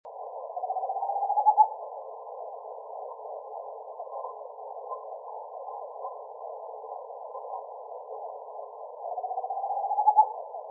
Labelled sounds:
Tropical Screech Owl (Megascops choliba)
- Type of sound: song
- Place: Rio Doce State Park, Minas Gerais, Brazil
- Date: 1997-09-21
- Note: Territorial song